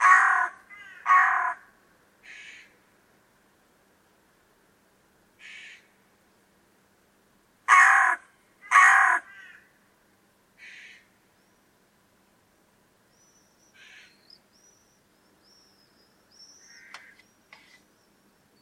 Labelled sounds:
Hooded Crow (Corvus cornix)
- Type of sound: call